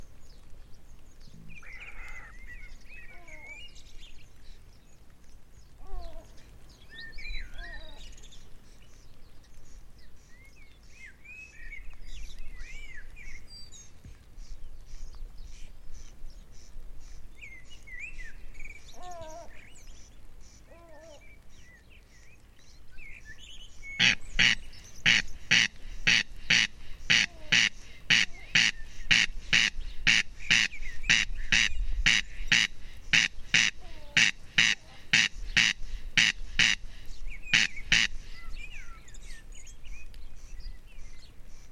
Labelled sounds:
Corn Crake (Crex crex)
- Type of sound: call, song
- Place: Inishbofin harbour, Galway, Galway, Ireland
- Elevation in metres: 10
- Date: 2014-05-22 20:00
- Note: During steady light rain (audible during the recording), a single male and female in nettles very close. While the moan-and-gasp (moan at 0:01, gasp immediately follows at 0:02, thereafter deep calls are from a circling Great Black-backed Gull) on this recording is from the male, it is possible that the female had given the same call over the preceding 30 minutes when both were in close proximity. Often the moan was given without the gasp - but not vice-versa. Normal craking commences at 0:24. Another (much fainter) example of the moan call can be heard at XC243798 (occurs just after the 22nd second)